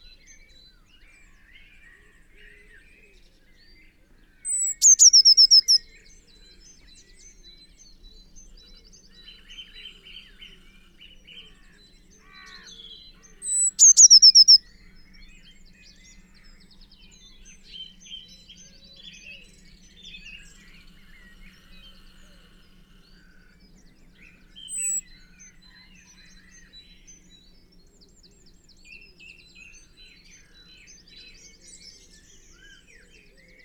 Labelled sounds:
Eurasian Blue Tit (Cyanistes caeruleus)
- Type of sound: song